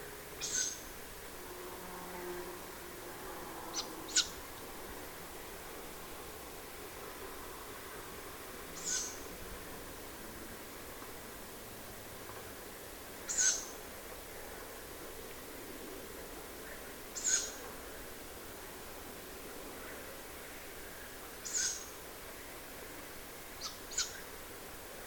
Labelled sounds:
Tawny Owl (Strix aluco)
- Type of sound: begging call
- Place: Bernissart, Hainaut, Wallonie, Belgium
- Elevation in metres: 20
- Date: 2020-05-19 22:30
- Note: 3 calling,HP Filter 1000Hz, -6dB, Telinga Pro 5 + Mixpre 3